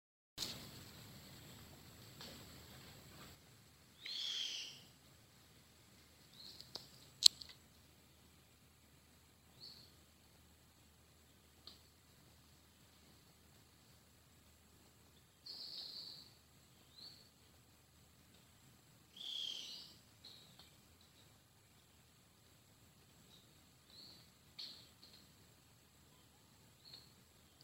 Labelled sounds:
Snethlage's Tody-Tyrant (Hemitriccus minor)
- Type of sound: song
- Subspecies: pallens
- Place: Anavilhanas Archipelago, Amazonas, Brazil
- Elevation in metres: 10
- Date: 2015-08-08 11:00
- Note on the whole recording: Bird c. 25 m distant in flooded igapó forest